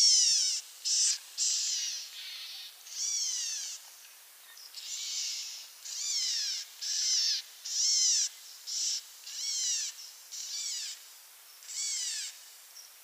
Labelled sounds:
California Gnatcatcher (Polioptila californica)
- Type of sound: call